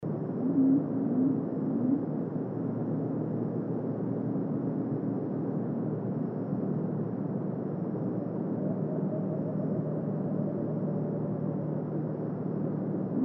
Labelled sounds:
Pink-bellied Imperial Pigeon (Ducula poliocephala)
- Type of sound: song
- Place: Ulot River, Paranas, Samar National Park, Eastern Visayas, Philippines
- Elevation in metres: 140
- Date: 2020-02-25 09:12